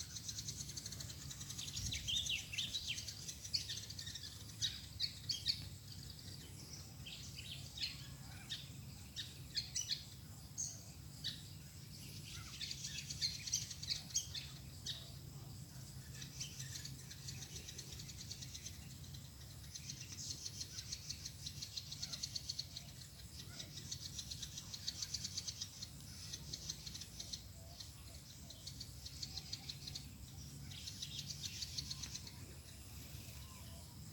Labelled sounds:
Bar-breasted Honeyeater (Ramsayornis fasciatus)
- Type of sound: song